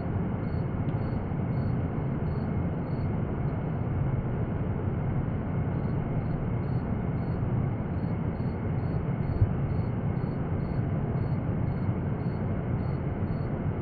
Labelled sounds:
Great Horned Owl (Bubo virginianus)
- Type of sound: song